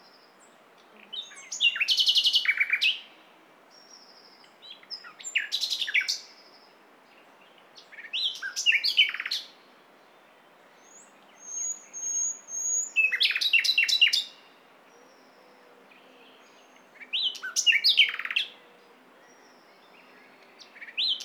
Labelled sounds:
Common Nightingale (Luscinia megarhynchos)
- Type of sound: song